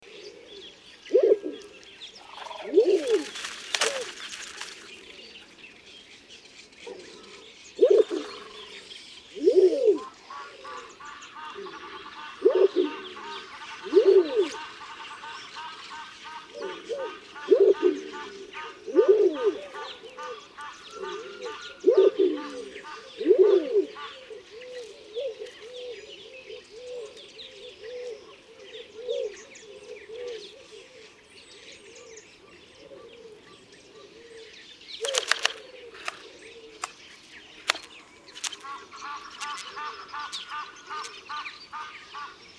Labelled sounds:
Speckled Pigeon (Columba guinea)
- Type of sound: call, wing clap
- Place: Lake Awassa, Ethiopia
- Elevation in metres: 1700
- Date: 2015-01-09 07:20